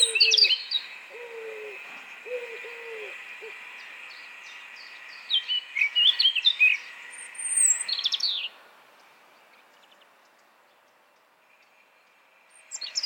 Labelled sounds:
Eurasian Collared Dove (Streptopelia decaocto)
- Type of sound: call